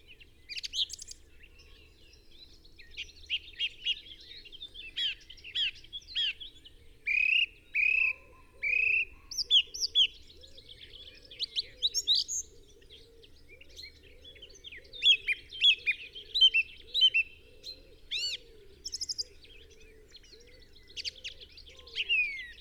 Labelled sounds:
Song Thrush (Turdus philomelos)
- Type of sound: song